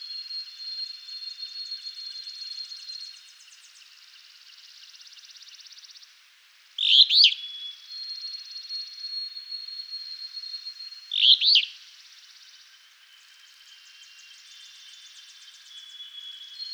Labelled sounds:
Alder Flycatcher (Empidonax alnorum)
- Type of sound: song